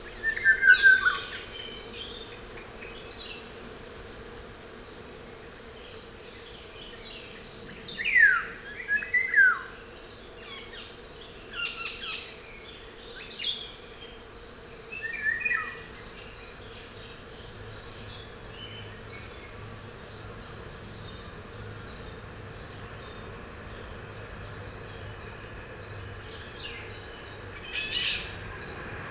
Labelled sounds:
Eurasian Golden Oriole (Oriolus oriolus)
- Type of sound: call, song
- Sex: male
- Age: adult
- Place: Suedsee, Laupheim, Biberach, Tübingen, Baden-Württemberg, Germany
- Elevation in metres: 500
- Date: 2023-05-19 11:00